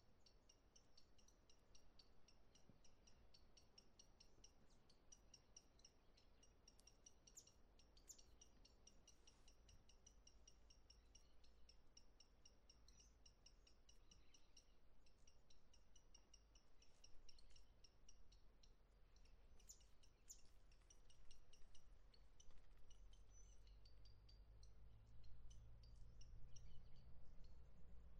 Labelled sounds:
Streak-fronted Thornbird (Phacellodomus striaticeps)